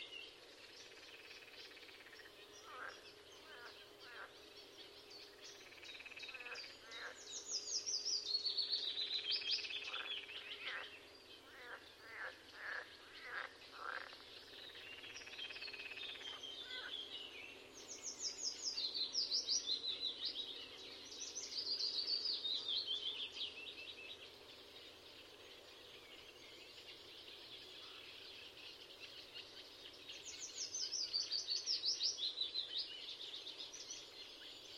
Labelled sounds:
Eurasian Blackcap (Sylvia atricapilla)
- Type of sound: song